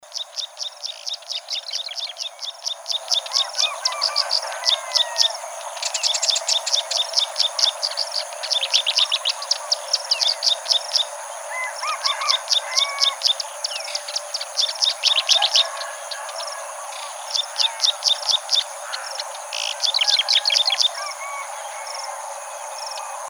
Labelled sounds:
Plain Prinia (Prinia inornata)
- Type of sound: call, song
- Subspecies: herberti
- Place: Phnom Krom Marsh, nr Siem Reap, Cambodia
- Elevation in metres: 10
- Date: 2013-03-13 06:00
- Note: Not entrirely sure about the subspecies. Pair calling in response to playback - in dried out marshland in tall grass. Same birds as on XC127884, XC127886. This cut has had low frequencies edited out